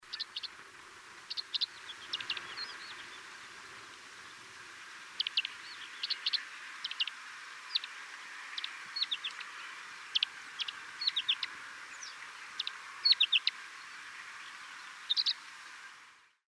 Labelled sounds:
Blanford's Lark (Calandrella blanfordi)
- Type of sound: song
- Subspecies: erlangeri
- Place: Debre Libanos area, Ethiopia
- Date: 2015-12-01 13:00